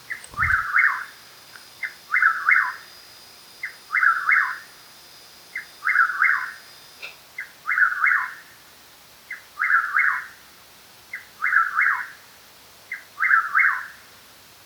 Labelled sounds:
Chuck-will's-widow (Antrostomus carolinensis)
- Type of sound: song
- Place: Avon Park Air Force Range, Avon Park, Polk County, Florida, United States
- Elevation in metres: 20
- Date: 2017-04-02 06:30
- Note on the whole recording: Natural vocalizations Recorded using Nokia Lumia 635 with Audio Recorder HiFi app; edited with Audacity: high-pass filter, noise reduction, and volume amplification Overcast skies, no wind, fog/smoke conditions, 24°C